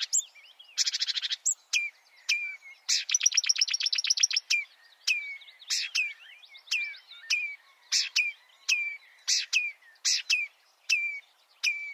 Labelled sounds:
Marsh Warbler (Acrocephalus palustris)
- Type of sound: song